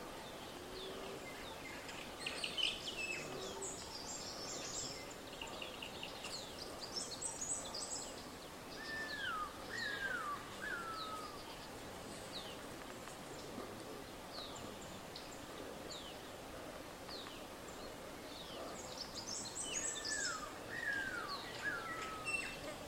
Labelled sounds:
Cuckoo Roller (Leptosomus discolor)
- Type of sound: call